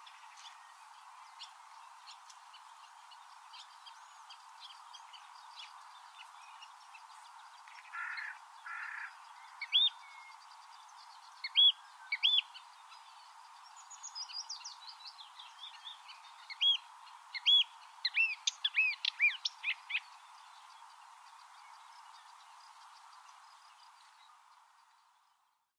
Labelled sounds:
Marsh Warbler (Acrocephalus palustris)
- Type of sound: song